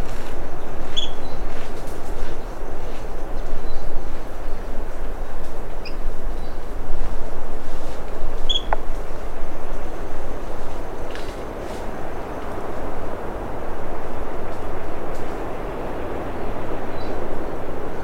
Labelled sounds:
Hangnest Tody-Tyrant (Hemitriccus nidipendulus)
- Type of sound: song